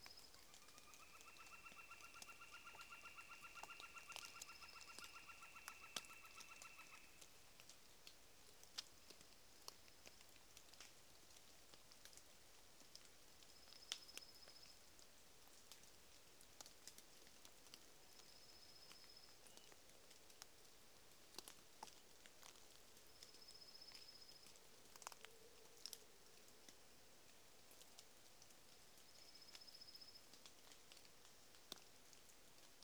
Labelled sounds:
Northern Goshawk (Accipiter gentilis)
- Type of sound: call